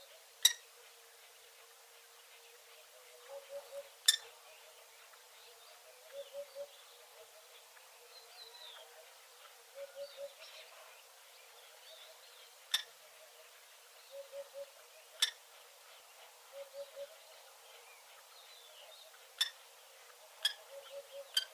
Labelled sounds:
Common Kestrel (Falco tinnunculus)